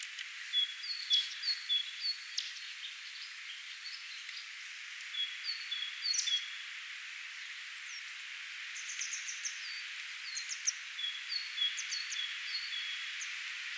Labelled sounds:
Great Tit (Parus major)
- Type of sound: call
- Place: Rechka Mishiha village at Baikal Ringing Station, Tankhoy, Irkutsk, Russian Federation
- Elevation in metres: 461
- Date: 2018-05-27 10:24